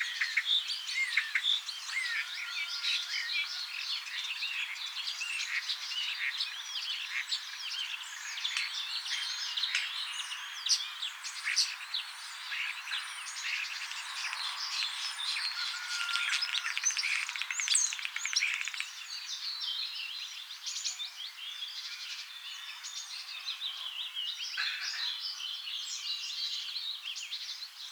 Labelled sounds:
Common Starling (Sturnus vulgaris)
- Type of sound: song